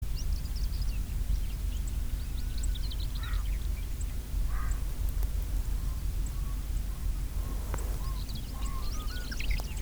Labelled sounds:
Eastern Cattle Egret (Bubulcus coromandus)
- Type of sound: call
- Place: Khasanskiy rayon, Primorskiy kray, Russian Federation
- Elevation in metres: 130
- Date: 2015-05-07 14:00